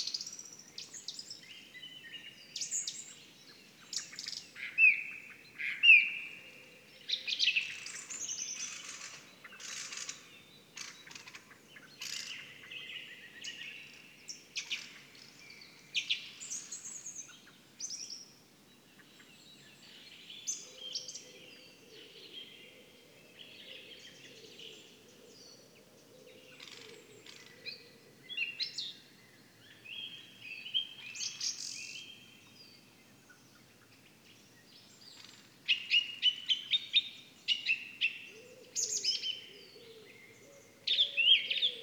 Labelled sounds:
Song Thrush (Turdus philomelos)
- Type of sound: song